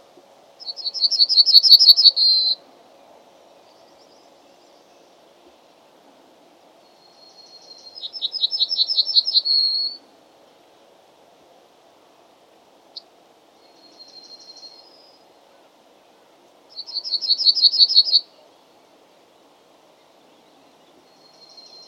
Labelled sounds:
Yellowhammer (Emberiza citrinella)